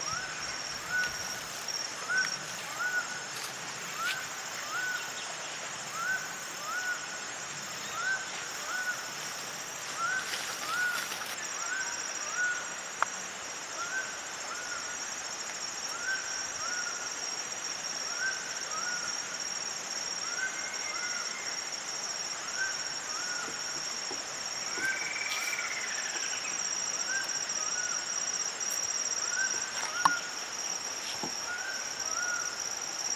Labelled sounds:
Laughing Falcon (Herpetotheres cachinnans)
- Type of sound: song